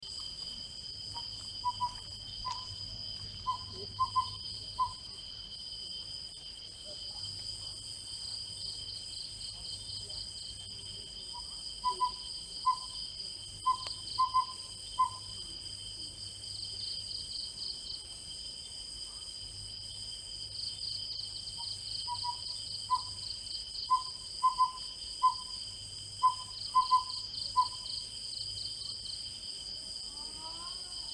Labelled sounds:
Collared Owlet (Taenioptynx brodiei)
- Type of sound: call
- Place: Khao Yai National Park, Nakhon Ratchasima, Thailand
- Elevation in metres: 750
- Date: 2018-07-15 19:00